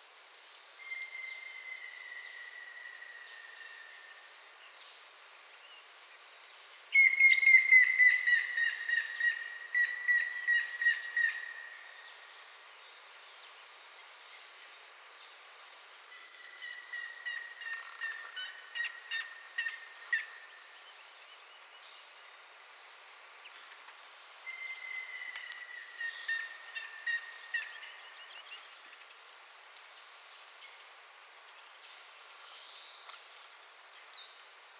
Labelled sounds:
Grey-headed Woodpecker (Picus canus)
- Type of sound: song